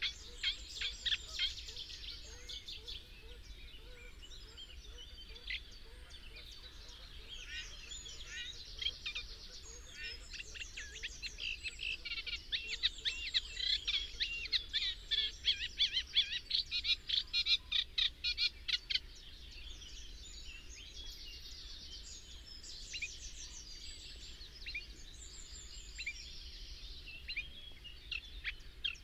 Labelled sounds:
Eurasian Reed Warbler (Acrocephalus scirpaceus)
- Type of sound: song